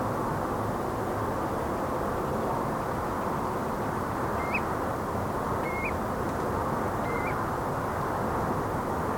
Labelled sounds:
Common Ringed Plover (Charadrius hiaticula)
- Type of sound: nocturnal flight call
- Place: Great Britain (near Shirley), West Midlands, England, United Kingdom
- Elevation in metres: 130
- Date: 2021-05-16 01:30